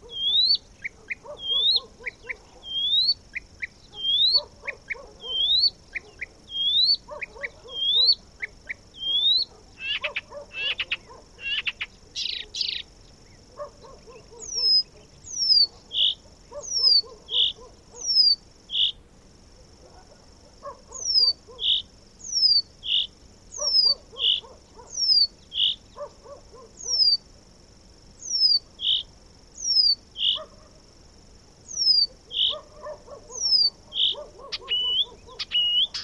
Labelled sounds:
Blyth's Reed Warbler (Acrocephalus dumetorum)
- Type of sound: song